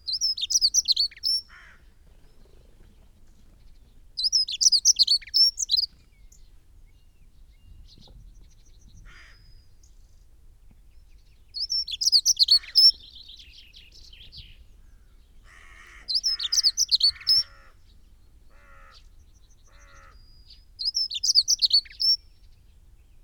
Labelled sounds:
Dunnock (Prunella modularis)
- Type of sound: call